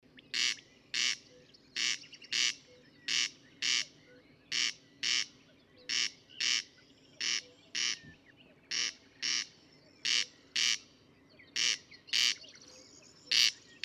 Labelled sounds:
Corn Crake (Crex crex)
- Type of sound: song
- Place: Ouroux-sur-Saône, Saône-et-Loire, Bourgogne Franche-Comté, France
- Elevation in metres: 170
- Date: 2005-05-05 19:00